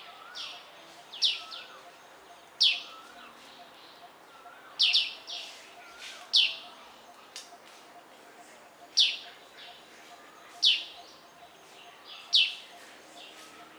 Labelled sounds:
Black-headed Bulbul (Brachypodius melanocephalos)
- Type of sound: call
- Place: Cha Am, near Nong Chaeng Alley, Thailand
- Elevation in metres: 10
- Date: 2023-02-05 09:41